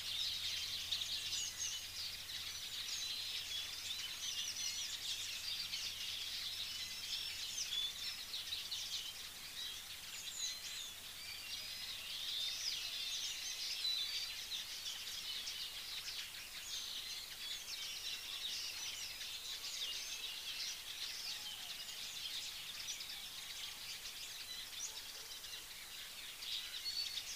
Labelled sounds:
Common Linnet (Linaria cannabina)